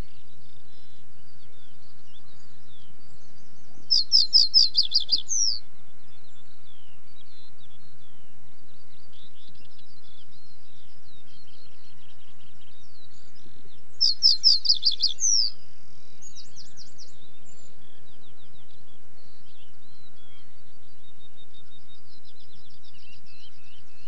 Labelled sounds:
Common Reed Bunting (Emberiza schoeniclus)
- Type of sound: song